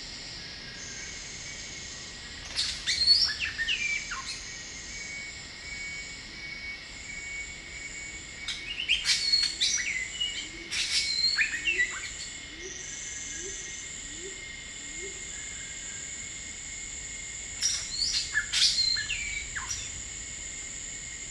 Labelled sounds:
Tooth-billed Bowerbird (Scenopoeetes dentirostris)